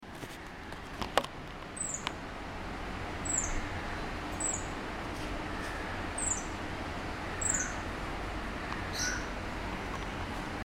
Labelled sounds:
Pale-billed Flowerpecker (Dicaeum erythrorhynchos)
- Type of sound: call
- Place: Manipal, India
- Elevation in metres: 117
- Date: 2012-01-06 13:00